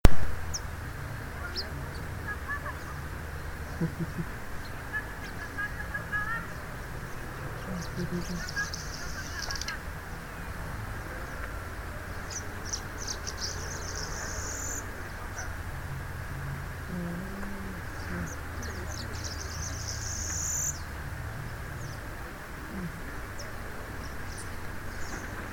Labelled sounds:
Blue-and-white Swallow (Pygochelidon cyanoleuca)
- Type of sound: flight call
- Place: Moniquirá, Moniquirá, Boyacá, Colombia
- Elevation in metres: 1700
- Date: 2016-11-25 07:23
- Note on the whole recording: 24 indiviuals at flight